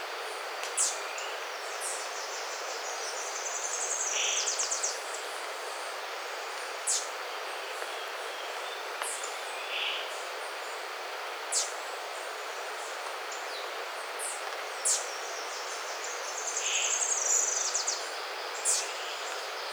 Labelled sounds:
Silver-throated Tanager (Tangara icterocephala)
- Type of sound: call
- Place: Mindo (near San Carlos), Cantón San Miguel de Los Bancos, Pichincha, Ecuador
- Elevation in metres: 1300
- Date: 2023-01-09 07:30